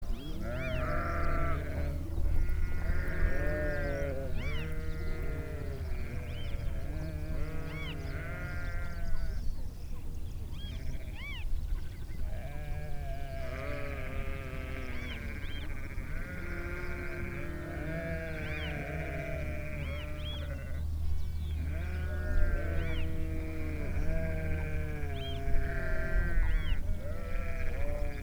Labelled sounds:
Western Marsh Harrier (Circus aeruginosus)
- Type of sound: flight call
- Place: Priyutnenskiy rayon, Respublika Kalmykiya, Russian Federation
- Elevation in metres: 10
- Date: 2017-04-13 07:30